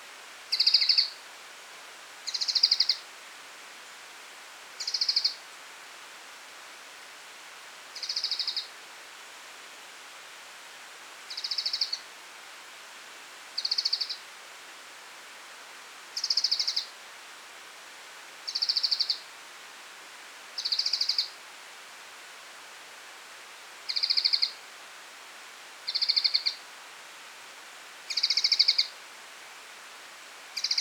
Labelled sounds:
Silvery-fronted Tapaculo (Scytalopus argentifrons)
- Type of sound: call